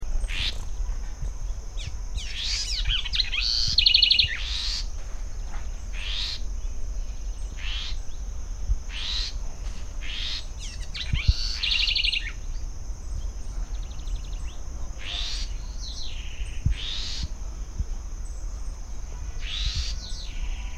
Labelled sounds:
House Wren (Troglodytes aedon)
- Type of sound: call, song
- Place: Belo Oriente, Belo Oriente, Minas Gerais, Brazil
- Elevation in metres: 260
- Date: 2015-05-28 10:00